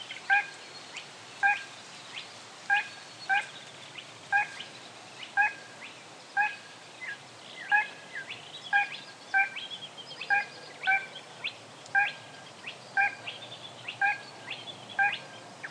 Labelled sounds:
Little Crake (Zapornia parva)
- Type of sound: song